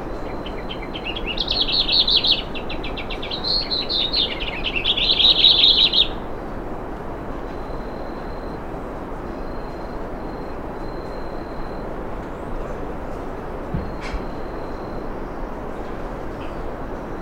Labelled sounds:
Two-banded Warbler (Myiothlypis bivittata)
- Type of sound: Song